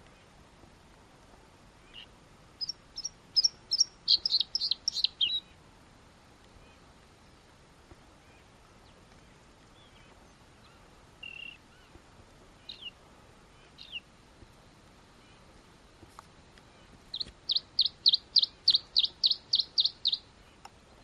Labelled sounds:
Bluethroat (Luscinia svecica)
- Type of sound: song